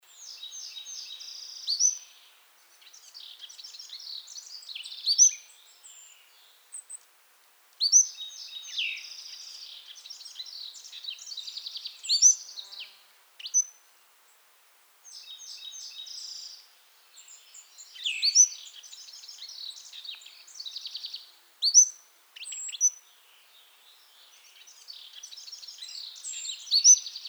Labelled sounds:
Cordilleran Flycatcher (Empidonax occidentalis)
- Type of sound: female position notes, male position notes
- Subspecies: hellmayri
- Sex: female, male
- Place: Onion Saddle, Chiricahua Mountains, Cochise County, Arizona, United States
- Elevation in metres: 2200
- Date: 2009-05-19 06:18
- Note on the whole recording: mostly male position notes, a female position notes